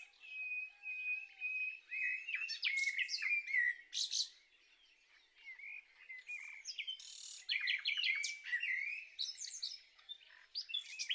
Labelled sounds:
Common Blackbird (Turdus merula)